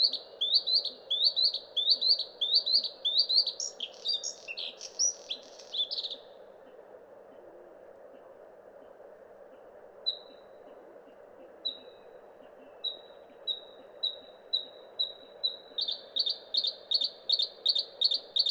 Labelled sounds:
Bluethroat (Luscinia svecica)
- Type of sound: song